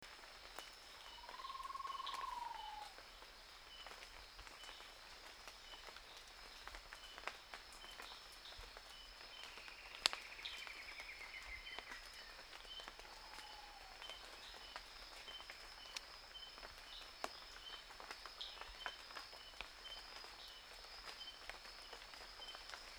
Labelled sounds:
Choco Screech Owl (Megascops centralis)
- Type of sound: song
- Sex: female
- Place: Loma Alta, guayas, Ecuador
- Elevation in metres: 250
- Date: 2006-10-08